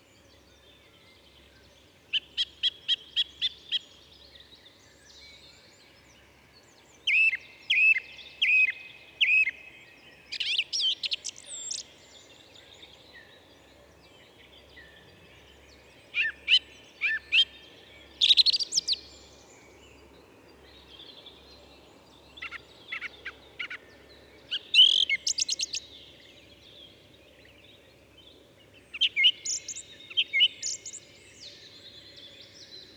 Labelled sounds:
Song Thrush (Turdus philomelos)
- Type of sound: song